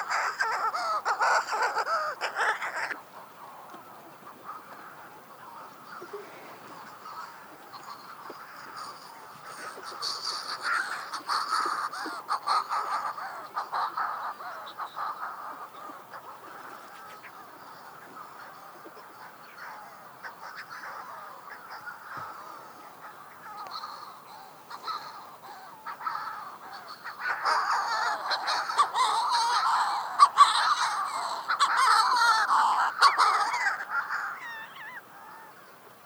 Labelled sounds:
Manx Shearwater (Puffinus puffinus)
- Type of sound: Night flight calling